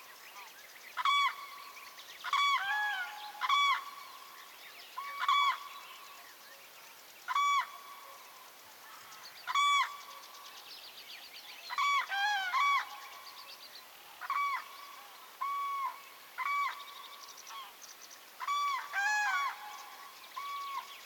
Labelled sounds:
Common Crane (Grus grus)